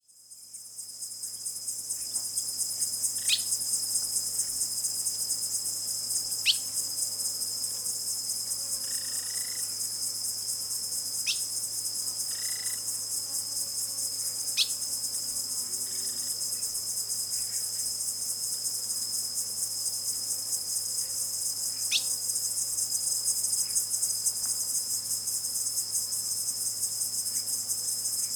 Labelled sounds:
Ultramarine Grosbeak (Cyanoloxia brissonii)
- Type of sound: call
- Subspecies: sterea
- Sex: female
- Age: adult
- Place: PP. Teyú Cuaré, Argentina
- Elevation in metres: 220
- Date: 2020-02-02 07:00
- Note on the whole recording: En estrato bajo, borde de capuera